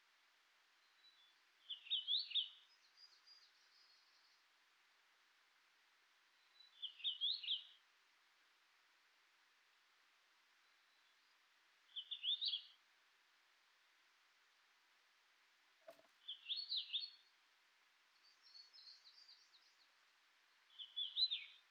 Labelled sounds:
Bianchi's Warbler (Phylloscopus valentini)
- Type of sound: song